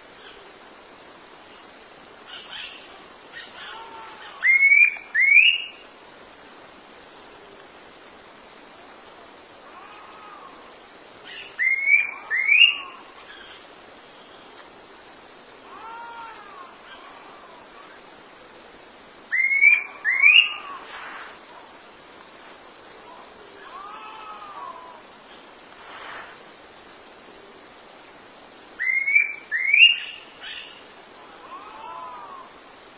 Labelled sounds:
Santa Marta Antpitta (Grallaria bangsi)
- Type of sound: song